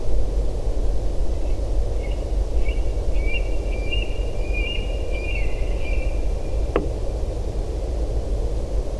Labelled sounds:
Eurasian Stone-curlew (Burhinus oedicnemus)
- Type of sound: nocturnal flight call
- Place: Guernsey, St Pierre Du Bois, United Kingdom
- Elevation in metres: 80
- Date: 2023-04-30 02:00
- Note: Original recording, not modified. Overflight at 0200 hours I have an idea what this bird is but need it validated by birders with more experience. This recording was made on the island of Guernsey, north of France, in the channel